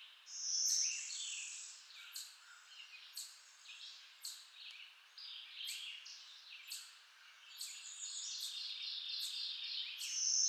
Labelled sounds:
Blue-winged Warbler (Vermivora cyanoptera)
- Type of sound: song